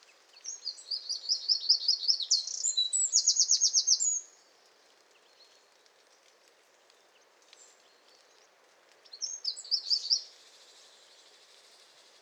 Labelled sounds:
Eurasian Wren (Troglodytes troglodytes)
- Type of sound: local song type, song
- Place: Audinghen, Pas-de-Calais, Hauts-de-France, France
- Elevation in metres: 60
- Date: 2020-10-03 07:30
- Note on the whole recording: Id certainty 90 %